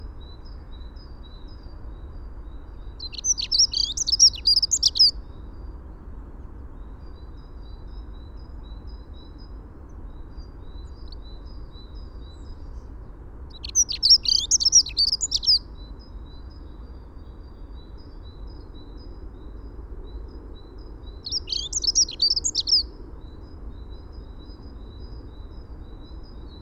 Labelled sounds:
Dunnock (Prunella modularis)
- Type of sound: call, song
- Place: Oldenburg, Niedersachsen, Germany
- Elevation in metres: 20
- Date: 2018-02-16 09:23
- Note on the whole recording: Interaction of two Dunnocks, recorded with parabolic microphone from a distance of 7 meters with clear line of sight for the whole recording. First the first bird was alone, singing a loud and full song. Then it started to make very quiet calls, shortly before the second bird joined it and landed a few decimetres to its left. The wingbeats of its arrival might be audible on the recording. The first bird continued to make its quiet calls for a bit before flying away. Then the second bird made quiet calls for a while, before also starting to sing and finally flying away. This song was very different to the first one, mor subsong like. I interpreted the behaviour as a conflict, possibly territorial, with the second bird displacing the first, but am not sure about this interpretation. They only sat there and sang and called, no bodily interactions. Everything took place on top of a bush next to some grassland and shallow ponds